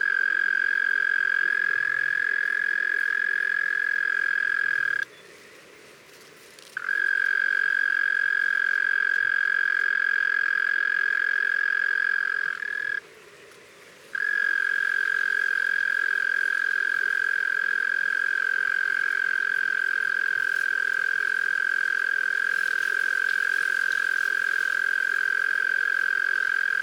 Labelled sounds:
European mole cricket (Gryllotalpa gryllotalpa)
- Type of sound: song
- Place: Kvāpānu dīķi, Latvia
- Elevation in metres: 90
- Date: 2007-05-29 00:27